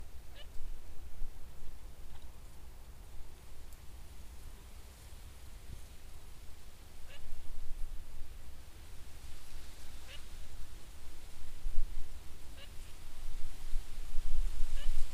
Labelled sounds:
Garganey (Spatula querquedula)
- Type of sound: call
- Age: juvenile
- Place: Gmina Żytno (near Pukarzów), Radomsko County, Łódź Voivodeship, Poland
- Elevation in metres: 220
- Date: 2023-09-19 17:30
- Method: in the hand